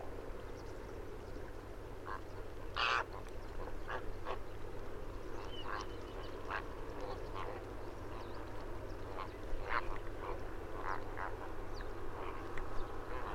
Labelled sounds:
Greater Flamingo (Phoenicopterus roseus)
- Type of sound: call